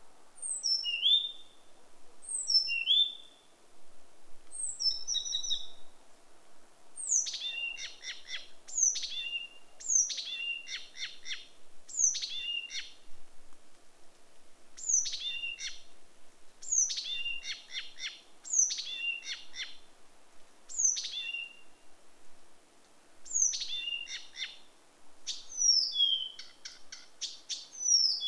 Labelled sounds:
Blyth's Reed Warbler (Acrocephalus dumetorum)